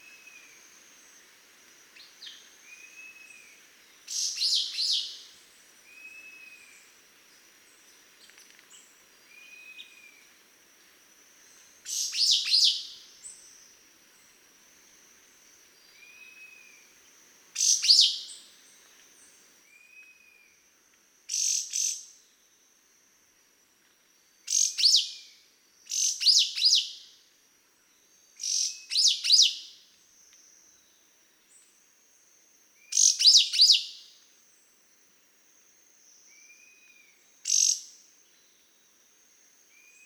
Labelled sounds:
Yellow-green Grosbeak (Caryothraustes canadensis)